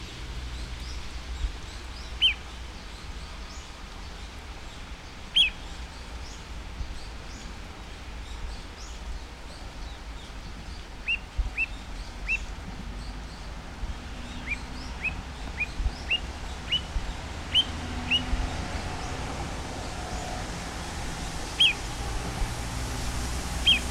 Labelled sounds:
Long-billed Plover (Charadrius placidus)
- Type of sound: alarm call
- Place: Imsil-gun, Jeollabuk-do, South Korea
- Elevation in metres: 120
- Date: 2020-05-19 08:00